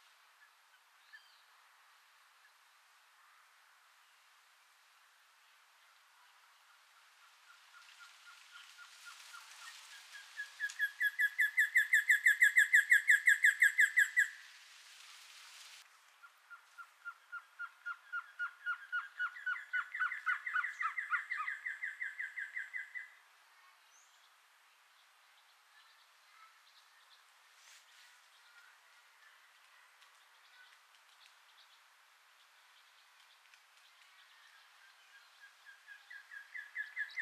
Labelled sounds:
Buff-throated Woodcreeper (Xiphorhynchus guttatus)